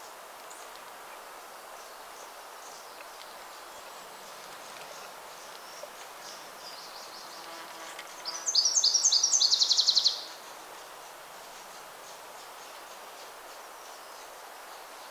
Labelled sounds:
Nashville Warbler (Leiothlypis ruficapilla)
- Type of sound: song